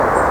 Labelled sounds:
European Robin (Erithacus rubecula)
- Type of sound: "srii" call, call
- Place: Parc de Saint-Cloud (near Saint-Cloud), Hauts-de-Seine, Île-de-France, France
- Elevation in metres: 130
- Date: 2019-08-30 07:00